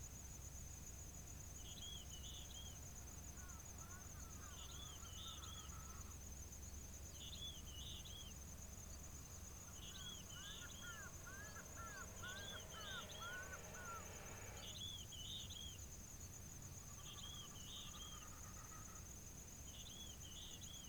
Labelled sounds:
Giant Snipe (Gallinago undulata)
- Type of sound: display song, winnowing
- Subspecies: undulata
- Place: Savane Tour de l'île, Matoury, French Guiana
- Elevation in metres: 10
- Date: 2020-11-22 05:30